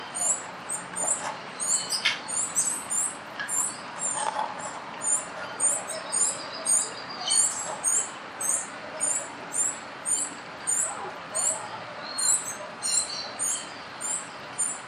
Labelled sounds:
Palm Tanager (Thraupis palmarum)
- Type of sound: call, hatchling or nestling
- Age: nestling
- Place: Caldas Novas-Goiás: Pousada Jardim das Primaveras, Brazil
- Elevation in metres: 700
- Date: 2022-08-26 12:08